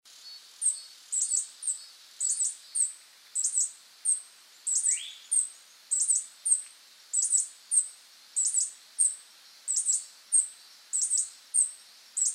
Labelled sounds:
Great-billed Hermit (Phaethornis malaris)
- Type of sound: song
- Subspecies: margarettae
- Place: Estação Ecológica de Murici, Murici, Alagoas, Brazil
- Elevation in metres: 540
- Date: 2007-12-09 8:00
- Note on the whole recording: DCB 598-17, song at a exploded lek